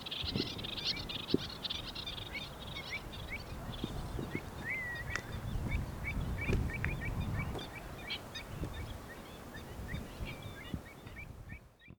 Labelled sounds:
Little Tern (Sternula albifrons)
- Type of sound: flight call